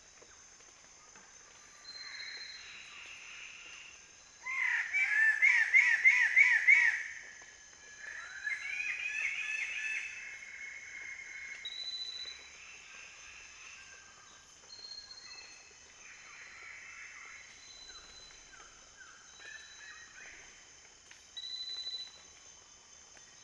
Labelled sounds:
Standardwing (Semioptera wallacii)
- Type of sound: song